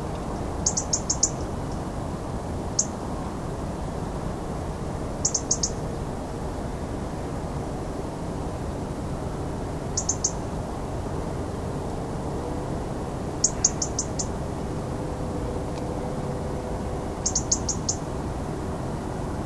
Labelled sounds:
European Robin (Erithacus rubecula)